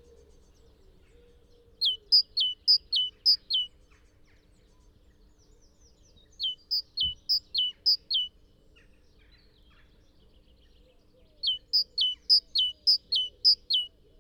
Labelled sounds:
Great Tit (Parus major)